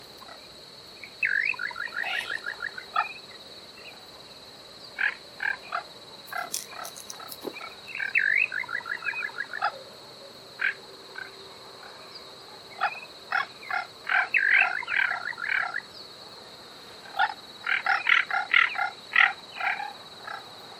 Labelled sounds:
Little Nightjar (Setopagis parvula)
- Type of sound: song
- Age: adult
- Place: Setor Samambaia, mata seca, perto da UFG-Agronomia, Goiânia-Goiás, Brazil
- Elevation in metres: 750
- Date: 2019-10-01 5:11